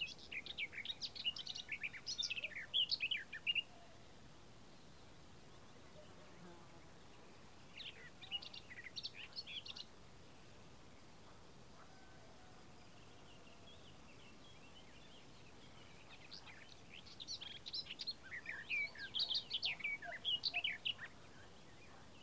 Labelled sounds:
Garden Warbler (Sylvia borin)
- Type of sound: song